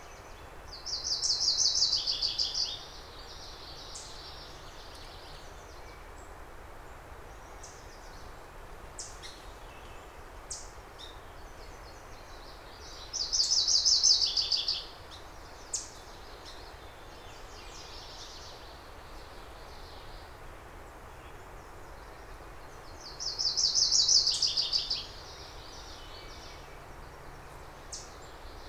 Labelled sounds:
MacGillivray's Warbler (Geothlypis tolmiei)
- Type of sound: song